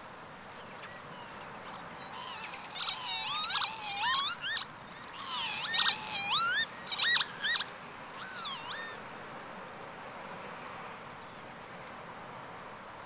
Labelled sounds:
Northern Lapwing (Vanellus vanellus)
- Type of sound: nocturnal flight call